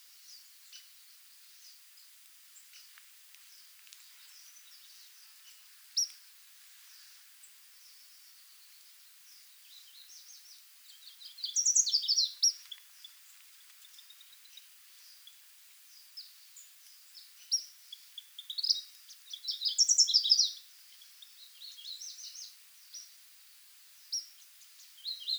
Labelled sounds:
Vermilion Flycatcher (Pyrocephalus obscurus)